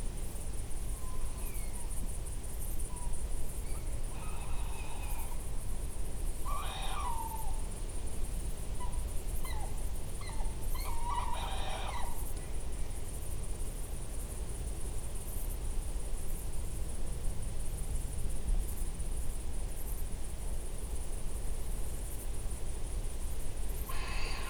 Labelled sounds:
Tawny Owl (Strix aluco)